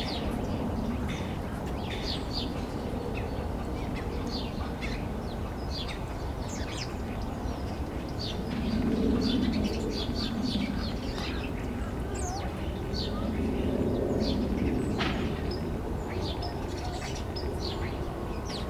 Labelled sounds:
American Robin (Turdus migratorius)
- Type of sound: call